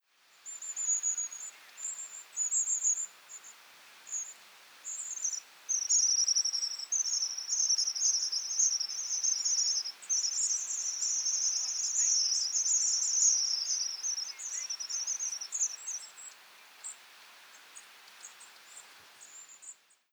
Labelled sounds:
Long-tailed Tit (Aegithalos caudatus)
- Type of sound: flight call
- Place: Kalana, Hiiumaa vald, Hiiu maakond, Estonia
- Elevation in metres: 0
- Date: 2021-10-24 09:00
- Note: Migrants heading to sea at headland. HPF NR